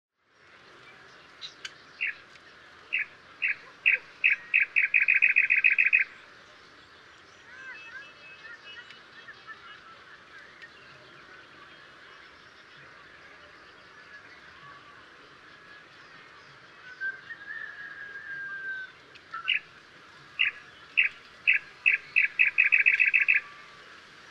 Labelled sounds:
Little Rush Warbler (Bradypterus baboecala)
- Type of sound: song
- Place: Paarl Bird Sanctuary, Paarl, Western Cape, South Africa
- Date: 2017-09-16 16:00
- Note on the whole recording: Windy conditions